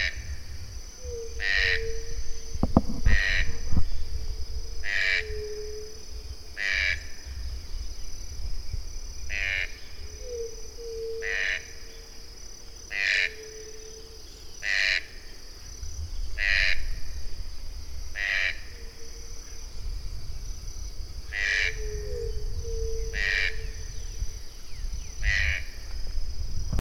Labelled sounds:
Green-billed Toucan (Ramphastos dicolorus)
- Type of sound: song